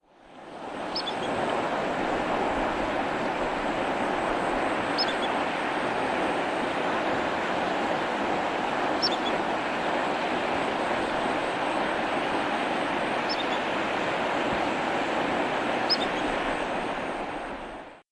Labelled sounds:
Ibisbill (Ibidorhyncha struthersii)
- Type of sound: call
- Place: Sangti Valley, Arunachal Pradesh, India
- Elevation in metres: 1500
- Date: 2010-12-12 15:30